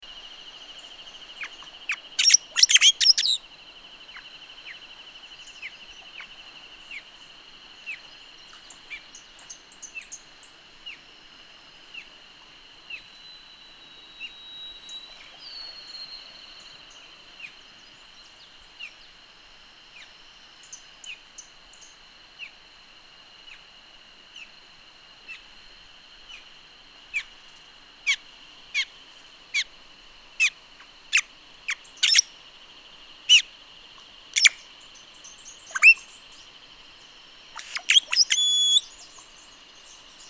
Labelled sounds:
Red-bellied Grackle (Hypopyrrhus pyrohypogaster)
- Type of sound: call, song
- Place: RNA Arrierito Antioqueño, Anorí, Antioquia, Colombia
- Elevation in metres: 1650
- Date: 2011-06-18 06:10
- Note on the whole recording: natural vocalization; song and calls from a pair of birds